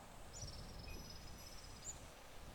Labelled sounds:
White-throated Needletail (Hirundapus caudacutus)
- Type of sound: flight call
- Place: Kobble Creek, Moreton Bay Region, Queensland, Australia
- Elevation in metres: 100
- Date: 2019-11-28 15:00
- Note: A pair calling in flight-display, recorded on Sony PCM D100